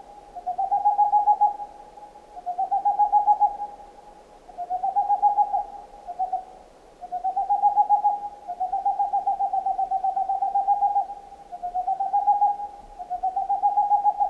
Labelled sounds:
Boreal Owl (Aegolius funereus)